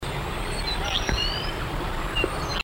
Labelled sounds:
Pied Water Tyrant (Fluvicola pica)
- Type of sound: song
- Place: Cienaga del Convento (Parque Crocodilia), Vereda El Puerto, Sabanagrande, Atlantico, Colombia
- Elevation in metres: 2
- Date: 2001-05-13 17:00